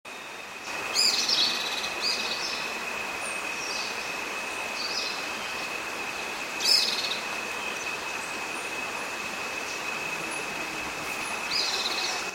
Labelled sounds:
White-ringed Flycatcher (Conopias albovittatus)
- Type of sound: song
- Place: Valle Waraská, Honduras
- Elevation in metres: 600
- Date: 2019-03-29 10:30